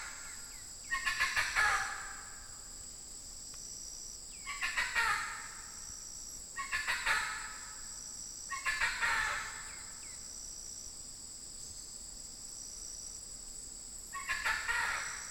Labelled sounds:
Red-throated Caracara (Ibycter americanus)
- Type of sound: call
- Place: Saul, St Laurent Du Maroni, French Guiana
- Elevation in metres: 210
- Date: 2012-09-13 11:42